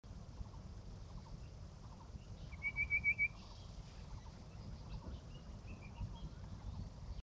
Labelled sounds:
Black-chinned Babbler (Cyanoderma pyrrhops)
- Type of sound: song
- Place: Shanti Stupa, Pokhara, Nepal
- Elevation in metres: 1200
- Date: 2017-04-10 07:21